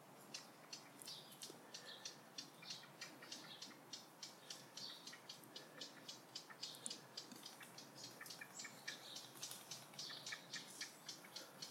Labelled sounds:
Eurasian Blackcap (Sylvia atricapilla)
- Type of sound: call
- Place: Bobingen / Schwettinger -in Bayern, Germany
- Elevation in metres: 516
- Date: 2021-09-04
- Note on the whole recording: in farmlands and till mixed forest {{..and rim of village habitat}} -- by walks of me {moved with my rollator} ... date/time now: Saturday 04.09.2021...about--10,30-11,30 a.m. MEZ . ..{{-batch01}} place: (( KUSApoleWOIDmitTE-tassi-03-03 )) [ort: schwettinger mixed forest-waldweg MITTE] here: this now is at rim of village habitat near a children playground ... all birds of this stroll 04.09.21 hear here